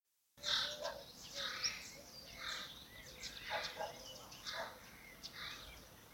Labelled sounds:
Eurasian Jay (Garrulus glandarius)
- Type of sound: flight call
- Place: Santa Catarina da Fonte do Bispo (near Aceifãos), Tavira, Faro, Portugal
- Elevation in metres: 120
- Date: 2022-04-24 13:00